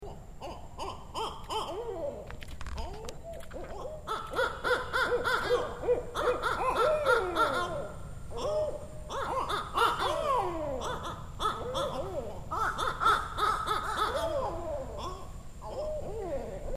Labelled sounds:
Barred Owl (Strix varia)
- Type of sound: begging call
- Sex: female
- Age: adult
- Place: St. Marks NWR, Wakulla County, Florida, United States
- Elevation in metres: 0
- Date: 2017-07-19 18:20
- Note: This adult female and young were observed in low branches of a tree along a road side